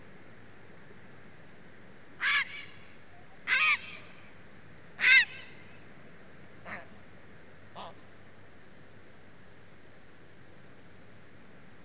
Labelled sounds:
Grey Heron (Ardea cinerea)
- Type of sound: nocturnal flight call
- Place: Barleycove, County Cork, Ireland
- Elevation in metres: 0
- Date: 2022-08-10 02:00